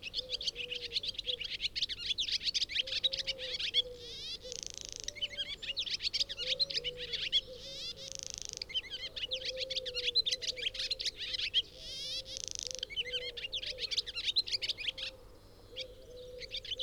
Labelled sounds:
Barn Swallow (Hirundo rustica)
- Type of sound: song